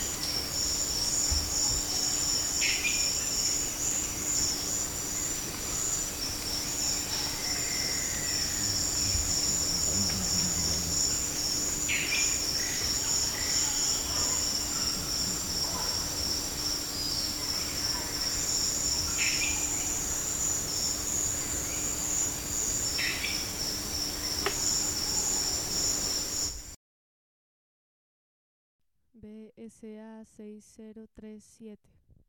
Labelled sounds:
Dwarf Tyrant-Manakin (Tyranneutes stolzmanni)